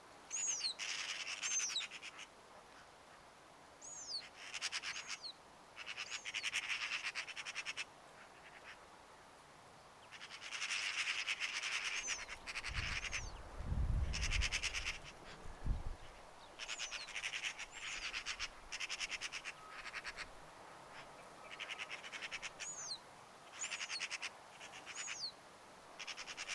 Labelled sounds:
Eurasian Magpie (Pica pica)
- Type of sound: call